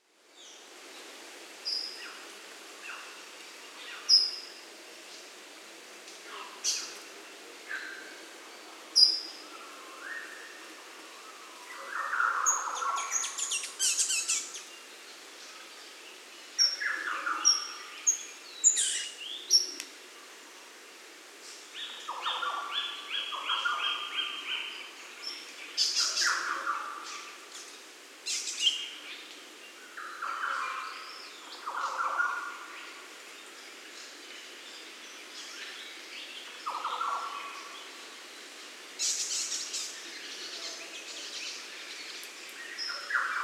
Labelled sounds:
White-faced Robin (Tregellasia leucops)
- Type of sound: call
- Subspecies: albigularis
- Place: Cook's Hut Camping Area, Iron Range National Park, Queensland, Australia
- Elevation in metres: 40
- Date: 2018-08-29 08:00
- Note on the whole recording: Interaction between two birds